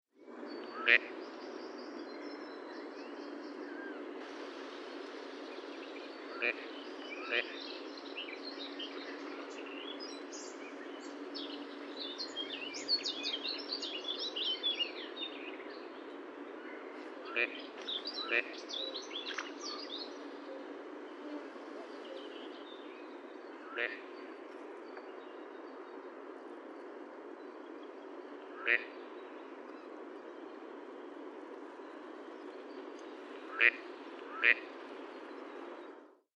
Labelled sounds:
Gadwall (Mareca strepera)
- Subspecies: strepera